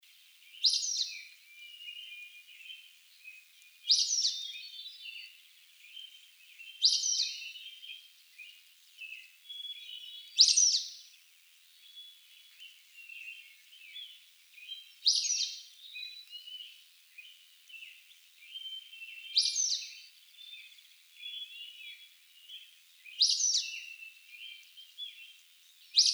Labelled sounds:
Sulphur-bellied Flycatcher (Myiodynastes luteiventris)
- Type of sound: call
- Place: South Fork Cave Creek Canyon, Chiricahua Mountains, Cochise County, Arizona, United States
- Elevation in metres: 1600
- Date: 2012-06-27 04:58